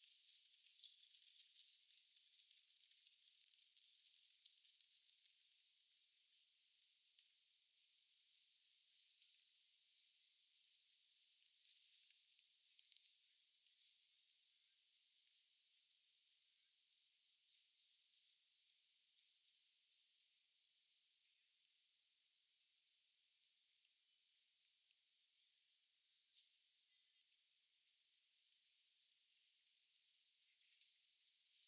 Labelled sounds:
White-crested Tyrannulet (Serpophaga subcristata)
- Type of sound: song